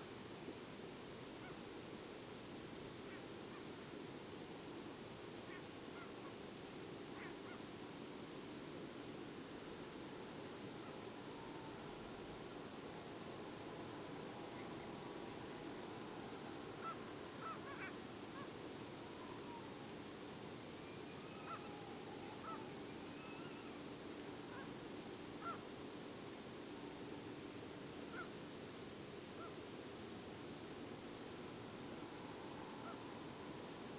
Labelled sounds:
Ruff (Calidris pugnax)
- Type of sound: nocturnal flight call